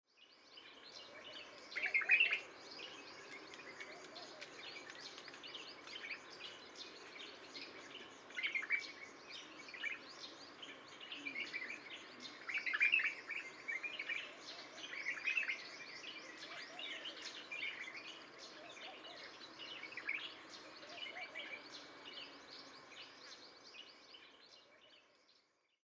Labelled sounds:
White-eared Bulbul (Pycnonotus leucotis)
- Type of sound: song
- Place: Tiab, Hormozgan Province, Iran
- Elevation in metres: 10
- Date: 2017-04-10 11:32